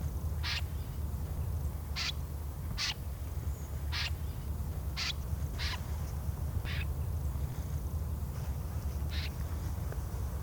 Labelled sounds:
Common Snipe (Gallinago gallinago)
- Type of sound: flight call
- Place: Den Hoorn Texel, Texel, Noord-Holland, Netherlands
- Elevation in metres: 0
- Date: 2015-10-18 10:00